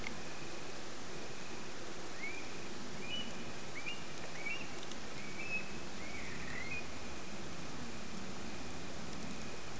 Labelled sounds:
Eurasian Stone-curlew (Burhinus oedicnemus)
- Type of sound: nocturnal flight call
- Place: Sare, Pyrénées-Atlantiques, Nouvelle-Aquitaine, France
- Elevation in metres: 440
- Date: 2022-10-07 5:37
- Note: Projet "Vol de nuit" - LPO France